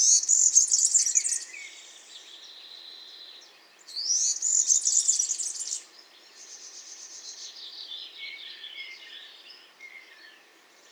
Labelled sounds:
European Serin (Serinus serinus)
- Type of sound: song